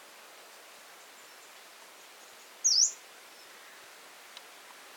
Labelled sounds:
Yellow-browed Warbler (Phylloscopus inornatus)
- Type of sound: call
- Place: Ballycotton, Cork, County Cork, Ireland
- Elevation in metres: 40
- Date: 2018-10-21 10:10
- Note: A single, closer, call from a migrant in a coastal garden. High pass filter applied below 2kHz